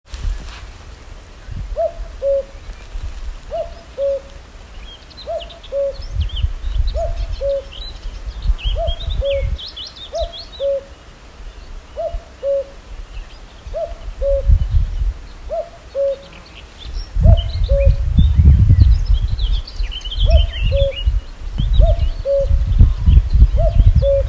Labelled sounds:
Common Cuckoo (Cuculus canorus)
- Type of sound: song
- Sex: male
- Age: adult
- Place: Crossscales, Wexford, County Wexford, Ireland
- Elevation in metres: 0
- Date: 2022-06-12 18:00